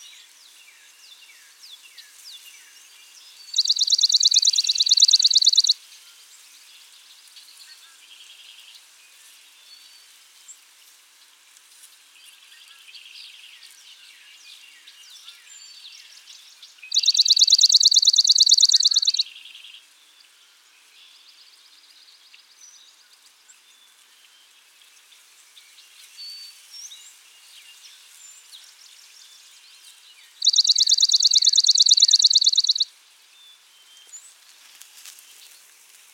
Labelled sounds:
Swamp Sparrow (Melospiza georgiana)
- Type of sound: song